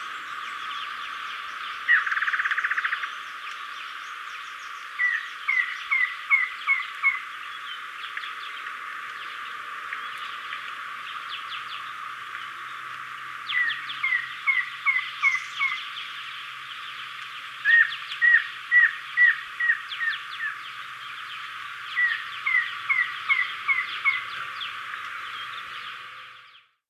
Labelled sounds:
Uniform Antshrike (Thamnophilus unicolor)
- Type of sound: song